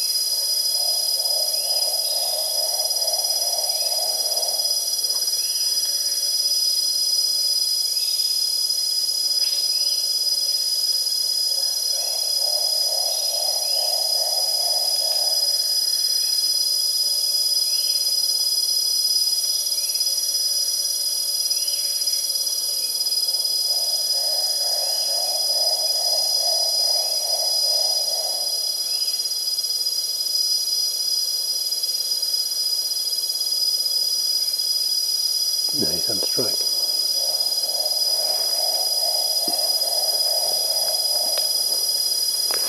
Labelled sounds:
Knysna Turaco (Tauraco corythaix)
- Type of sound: call